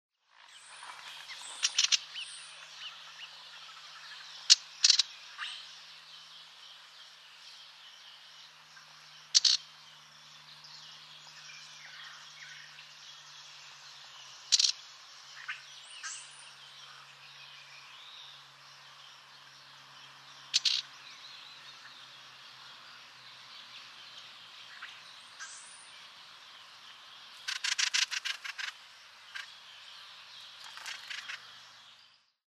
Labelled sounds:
African Reed Warbler (Acrocephalus baeticatus)
- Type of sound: call
- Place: Wakkerstroom area, Kwazulu-Natal, South Africa
- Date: 2014-11-06 11:00